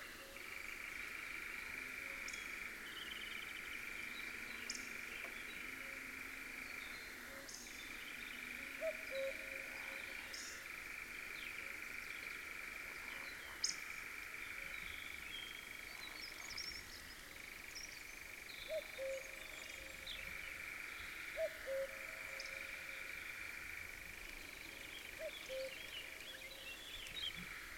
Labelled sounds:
Common Cuckoo (Cuculus canorus)
- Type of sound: song